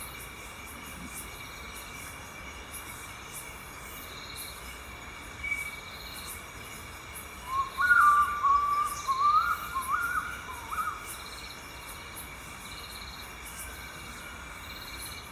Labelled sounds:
Oriental Bay Owl (Phodilus badius)
- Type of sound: song